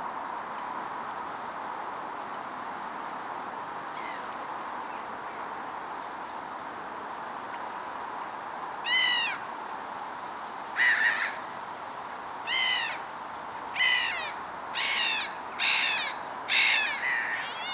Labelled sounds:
Black-headed Gull (Chroicocephalus ridibundus)